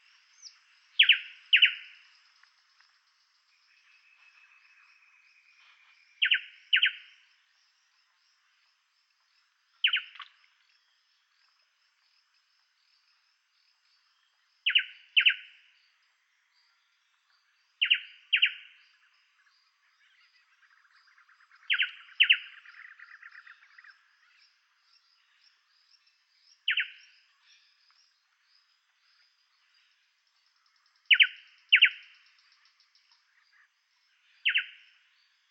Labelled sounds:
Buff-breasted Wren (Cantorchilus leucotis)
- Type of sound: call
- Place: R’o Yanayacu area near Muyuna lodge, Loreto, Peru
- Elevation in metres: 90
- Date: 2015-05-26 08:00